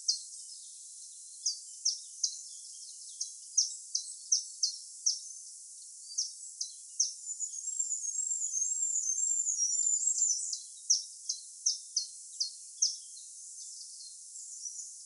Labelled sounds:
Goldcrest (Regulus regulus)
- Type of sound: song